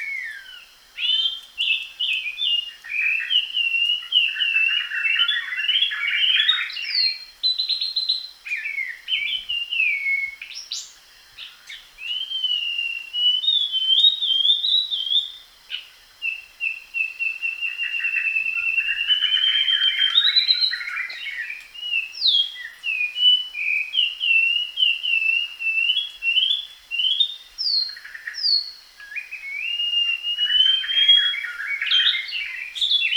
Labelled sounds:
Grey-winged Robin-Chat (Cossypha polioptera)
- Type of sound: song